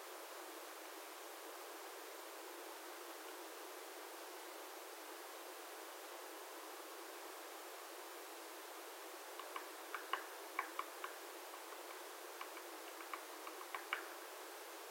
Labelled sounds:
Great Spotted Woodpecker (Dendrocopos major)
- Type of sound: drumming